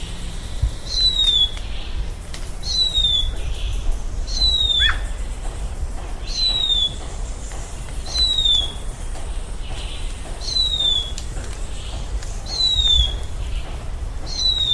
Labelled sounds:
Unicolored Antwren (Myrmotherula unicolor)